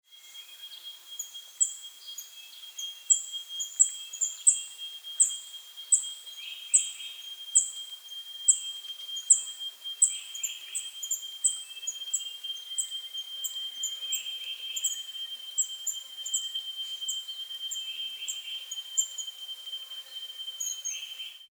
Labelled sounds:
African Pygmy Kingfisher (Ispidina picta)
- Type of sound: call
- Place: Budongo Forest, Uganda
- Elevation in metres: 1100
- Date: 2015-03-14 10:52
- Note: Two agitated individuals on the same perch. Habitat: secondary evergreen forest